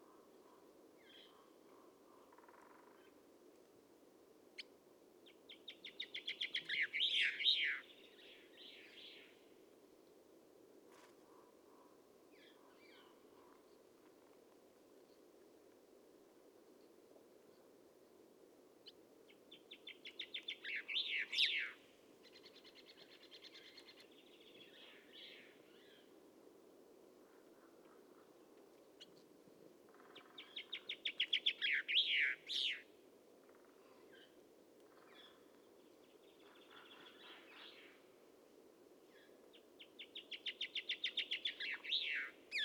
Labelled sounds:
Tenerife Blue Chaffinch (Fringilla teydea)